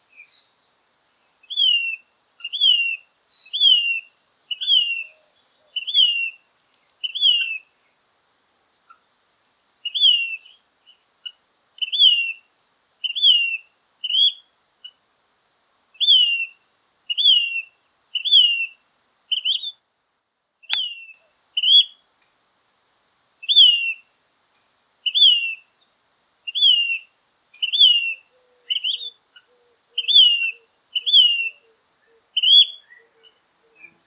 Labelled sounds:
Say's Phoebe (Sayornis saya)
- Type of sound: call
- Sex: male
- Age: adult
- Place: Mt. Whitney Fish Hatchery, Inyo County, California, United States
- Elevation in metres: 1300
- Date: 2020-05-26 09:30